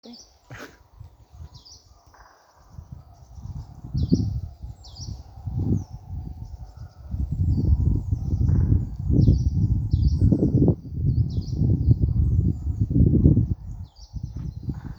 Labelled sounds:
Hume's Leaf Warbler (Phylloscopus humei)
- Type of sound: call
- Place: Boswachterij Westerschouwen, Schouwen-Duiveland, Zeeland, Netherlands
- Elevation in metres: 10
- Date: 2022-01-22 11:00